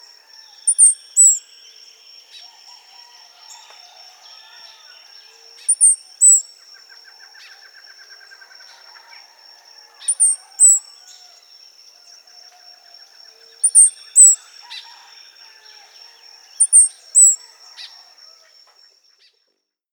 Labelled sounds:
Rufous-tailed Hummingbird (Amazilia tzacatl)
- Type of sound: song
- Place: Mana Dulce, Cundinamarca, Colombia
- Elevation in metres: 380
- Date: 2020-06-15 05:30